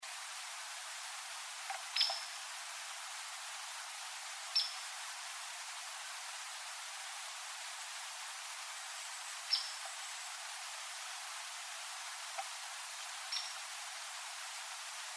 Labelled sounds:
Hairy Woodpecker (Leuconotopicus villosus)
- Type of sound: call
- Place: Bald Mountain Park, North RA, Oakland County, MI, United States
- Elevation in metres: 280
- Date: 2016-04-05 10:00